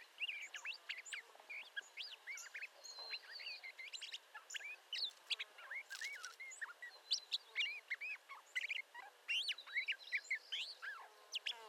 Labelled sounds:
Curve-billed Thrasher (Toxostoma curvirostre)
- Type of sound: whisper song